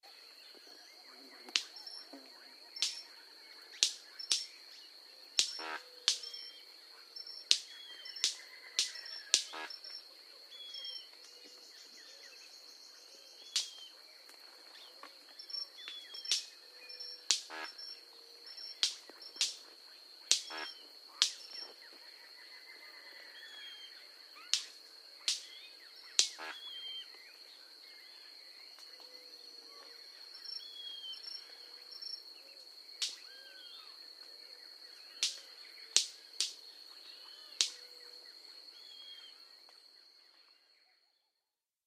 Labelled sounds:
White-bearded Manakin (Manacus manacus)
- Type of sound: song
- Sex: male
- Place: Reserva Ecológica de Guapi Açu (REGUA), RJ, Brazil
- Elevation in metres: 30
- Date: 2015-08-26 07:00